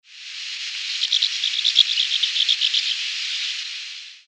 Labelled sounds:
Short-billed Miner (Geositta antarctica)
- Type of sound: song
- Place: Rio Grande, Tierra del Fuego, Argentina
- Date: 2000-11-20